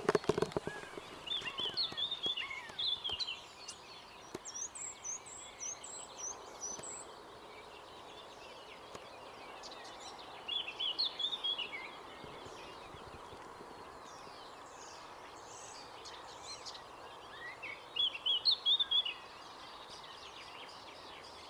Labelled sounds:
Eurasian Blackcap (Sylvia atricapilla)
- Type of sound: song